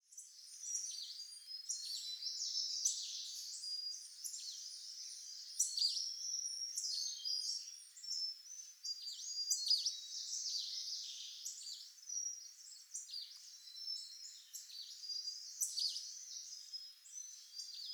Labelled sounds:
Blyth's Leaf Warbler (Phylloscopus reguloides)
- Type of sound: subsong
- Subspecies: ticehursti
- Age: adult
- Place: Doi Inthanon National Park, Summit, Thailand
- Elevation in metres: 2500
- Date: 2022-04-11 08:00
- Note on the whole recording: One bird seen carrying food to unknown nest position